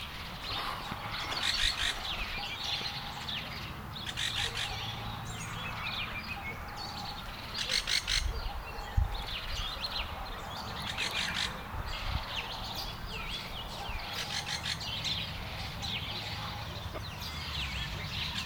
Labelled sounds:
Cardinal Woodpecker (Dendropicos fuscescens)
- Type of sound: call